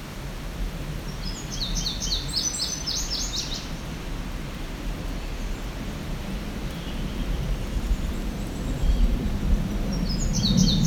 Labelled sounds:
Indigo Bunting (Passerina cyanea)
- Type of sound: song